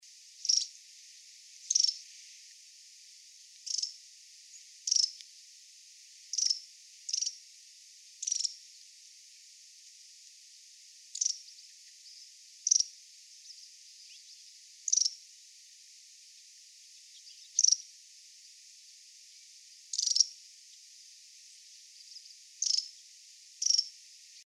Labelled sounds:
Stripe-crowned Spinetail (Cranioleuca pyrrhophia)
- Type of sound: call
- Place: Doctor Manuel Belgrano, Jujuy, Argentina
- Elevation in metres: 2000
- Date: 2018-06-28 11:30